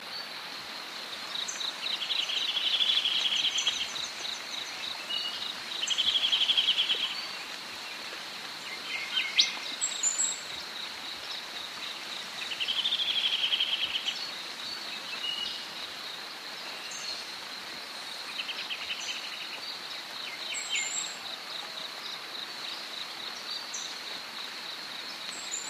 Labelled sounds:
Spot-breasted Heleia (Heleia muelleri)
- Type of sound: extended rattle
- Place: Chino/Tchino River, Lautem, East Timor
- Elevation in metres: 160
- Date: 2005-09-02 08:30
- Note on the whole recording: A group of 3-4 birds in secondary forest